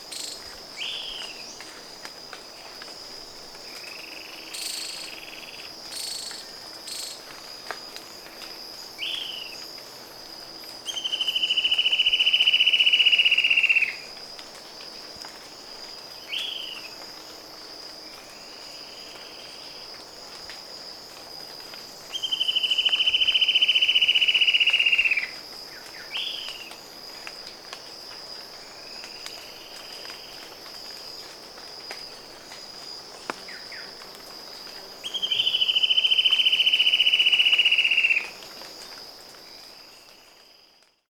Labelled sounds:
White-browed Antbird (Myrmoborus leucophrys)